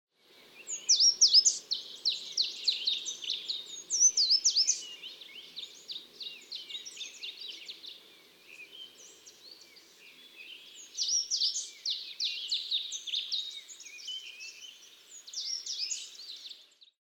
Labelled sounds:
Fairy Flycatcher (Stenostira scita)
- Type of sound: song
- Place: Kransvleipoort, Clanwilliam, Western Cape, South Africa
- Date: 2017-09-23 08:00